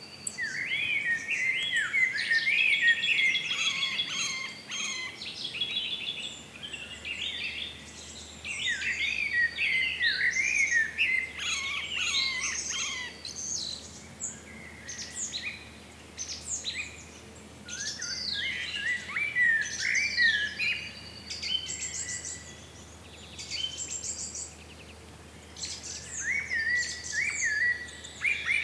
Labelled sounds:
Common Blackbird (Turdus merula)